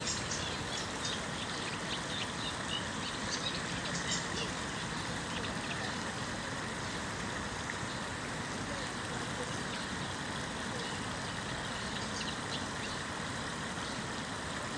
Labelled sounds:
Eurasian Reed Warbler (Acrocephalus scirpaceus)
- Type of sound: song
- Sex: male
- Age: adult
- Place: Kungsholmen, Stockholm Municipality, Stockholms län, Sweden
- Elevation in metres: 30
- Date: 2021-06-22 11:30
- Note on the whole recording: Singing in some trees close to a small pond,with two small clumps of reed,wher it also sang